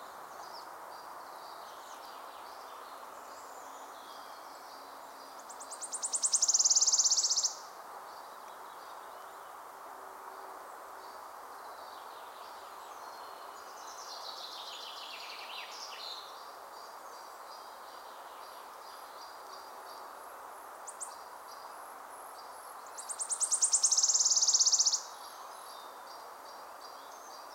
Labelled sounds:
Wood Warbler (Phylloscopus sibilatrix)
- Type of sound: song